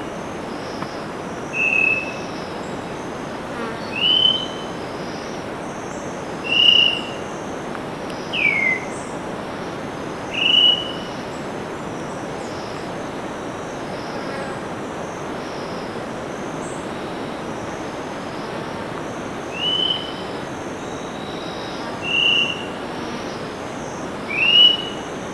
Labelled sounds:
Great Shortwing (Heinrichia calligyna)
- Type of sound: song
- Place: Lore Lindu (Anaso Trail: mid levels), Sulawesi, Indonesia
- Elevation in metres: 2100
- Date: 1997-08-09